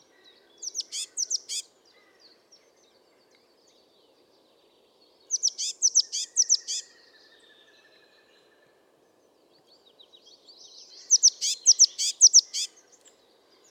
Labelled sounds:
Eurasian Blue Tit (Cyanistes caeruleus)
- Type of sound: call
- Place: Flines-lès-Mortagne, Nord, Hauts-de-France, France
- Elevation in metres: 30
- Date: 2021-04-13 09:28